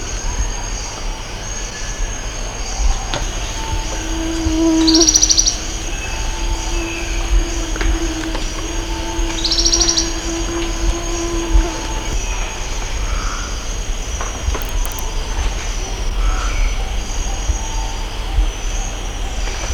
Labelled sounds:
Blue-crowned Manakin (Lepidothrix coronata)
- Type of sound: call